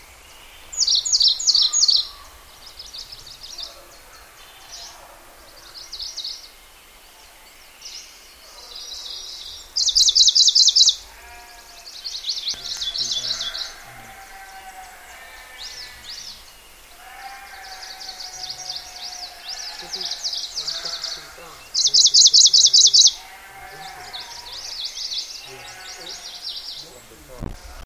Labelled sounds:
Greenish Warbler (Phylloscopus trochiloides)
- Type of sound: song
- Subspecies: obscuratus
- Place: Beishan National Forest Park, Haidong, Qinghai, China
- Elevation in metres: 3200
- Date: 2014-07-01 08:00